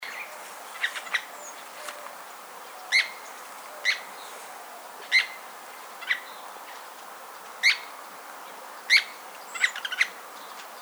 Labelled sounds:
Nutting's Flycatcher (Myiarchus nuttingi)
- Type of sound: call
- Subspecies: inquietus
- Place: Oaxaca, El Yagul Ruins, Mexico
- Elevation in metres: 1700
- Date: 2016-01-18 10:00
- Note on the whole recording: Response to playback from one or two birds in arid deciduous thorn scrub. The M. cinerascens from XC301232 had been chasing these birds around, and is audible in this cut